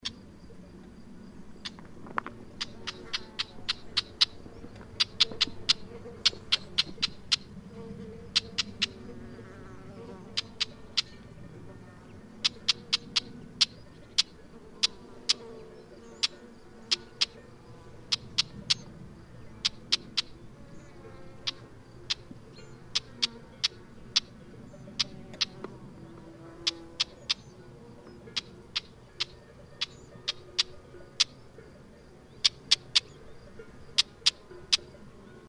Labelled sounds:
Red-backed Shrike (Lanius collurio)
- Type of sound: call, alarm
- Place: Alins, Spain
- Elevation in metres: 1300
- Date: 2010-08-01 8:49